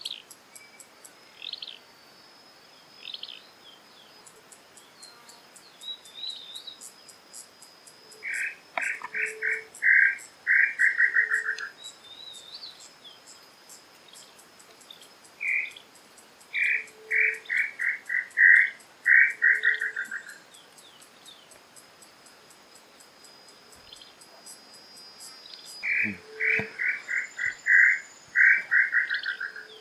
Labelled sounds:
Tataupa Tinamou (Crypturellus tataupa)
- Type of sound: song